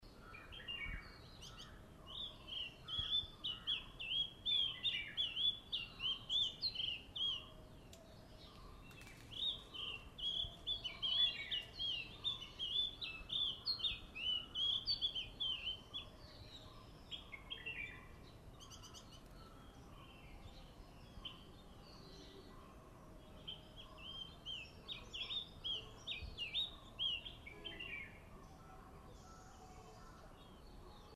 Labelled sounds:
Nilgiri Flycatcher (Eumyias albicaudatus)
- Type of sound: song
- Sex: male
- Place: Kodaikanal, Dindigul, Tamil Nadu, India
- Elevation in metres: 2100
- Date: 2018-01-16 09:30